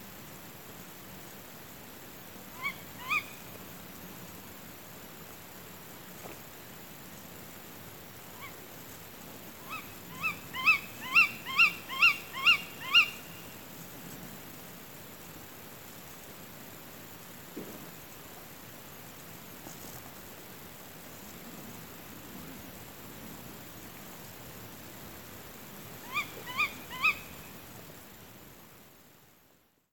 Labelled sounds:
Tawny Owl (Strix aluco)
- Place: Saint-Arailles, Gers, Occitanie, France
- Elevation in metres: 170
- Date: 2022-10-10 00:00
- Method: in the hand
- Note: Midnight. In a lime tree. Anyone?